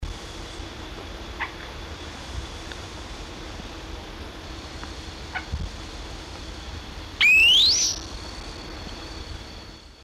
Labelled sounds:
Chestnut-capped Piha (Lipaugus weberi)
- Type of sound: call, song
- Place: Reserva La Serrana (Vereda La Serrana), Anori, Antioquia, Colombia
- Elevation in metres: 1800
- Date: 2000-06-05 16:00
- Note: Originals cuts